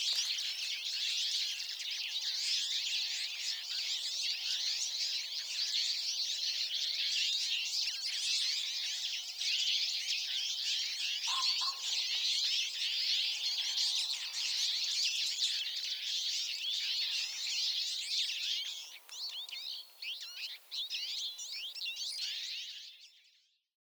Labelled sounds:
Twite (Linaria flavirostris)
- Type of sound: song